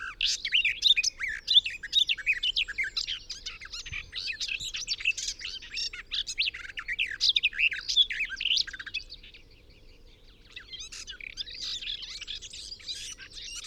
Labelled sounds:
Garden Warbler (Sylvia borin)
- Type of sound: song